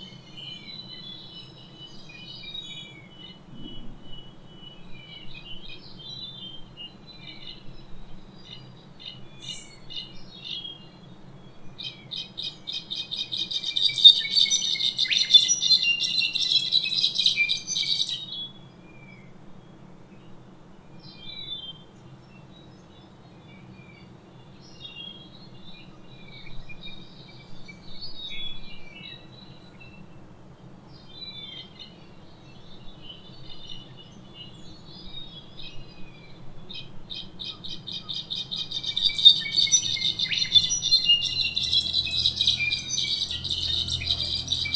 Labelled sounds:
Brown-backed Solitaire (Myadestes occidentalis)
- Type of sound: song